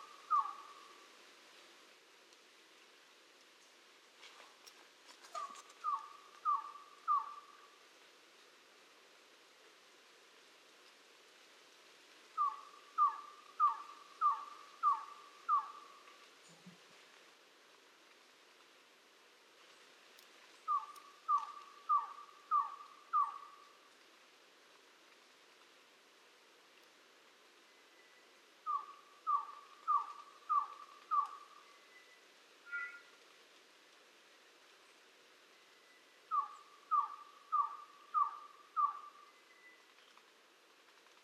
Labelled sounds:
Mountain Trogon (Trogon mexicanus)
- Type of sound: song